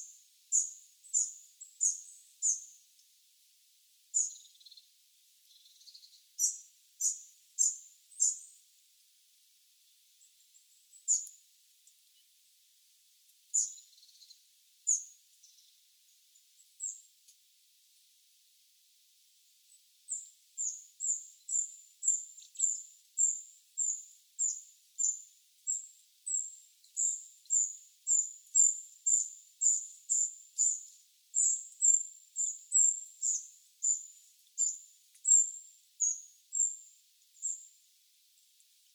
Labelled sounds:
Eurasian Wren (Troglodytes troglodytes)
- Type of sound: begging call